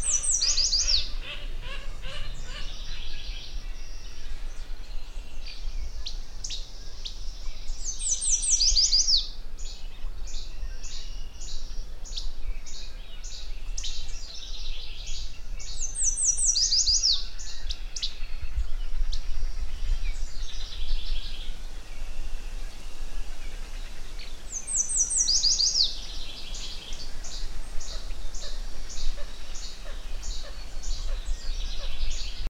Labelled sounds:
Least Flycatcher (Empidonax minimus)
- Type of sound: call